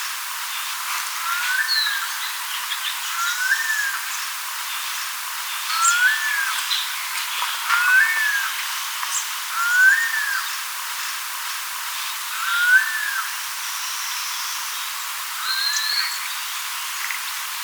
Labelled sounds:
Crested Serpent Eagle (Spilornis cheela)
- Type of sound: call
- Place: Above Khellong, India
- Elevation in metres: 900
- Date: 2024-02-21 09:30